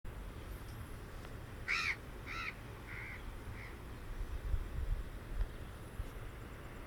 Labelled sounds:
House Crow (Corvus splendens)
- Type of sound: call
- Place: Bhusawal, Jalgaon, Maharashtra, India
- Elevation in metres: 190
- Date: 2017-11-08